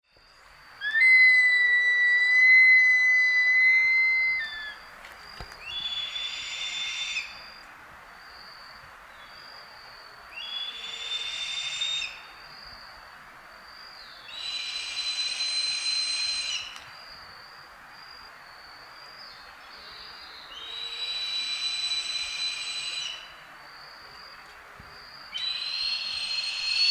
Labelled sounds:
Great Black Hawk (Buteogallus urubitinga)
- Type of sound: call
- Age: juvenile
- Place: Doverlândia, Doverlândia, Goiás, Brazil
- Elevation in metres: 460
- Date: 2014-08-04 11:00
- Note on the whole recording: First call in from an adult bird; remaining calls are from juvenille